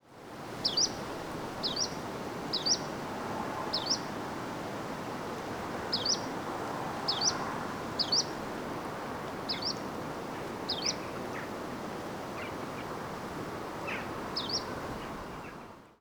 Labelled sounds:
Hume's Leaf Warbler (Phylloscopus humei)
- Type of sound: call
- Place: Cordes-sur-Ciel, Tarn, Occitanie, France
- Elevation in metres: 220
- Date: 2017-02-12 13:25